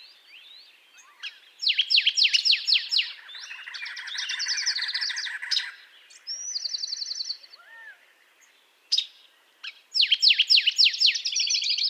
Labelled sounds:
Canyon Towhee (Melozone fusca)
- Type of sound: song